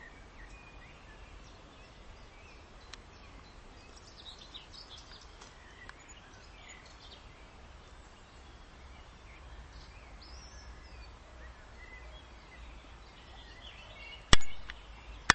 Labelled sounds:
Common Whitethroat (Curruca communis)
- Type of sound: song
- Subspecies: communis
- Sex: male
- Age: adult
- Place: Gmina Kęty (near Kobiernice), Powiat bielski, Śląskie, Poland
- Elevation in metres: 280
- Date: 2021-05-16 18:15